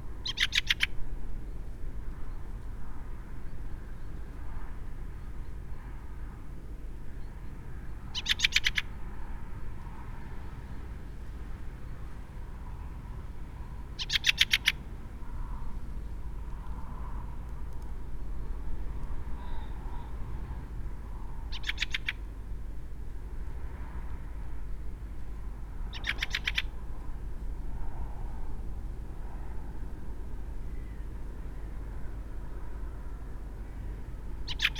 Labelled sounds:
Fieldfare (Turdus pilaris)
- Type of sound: call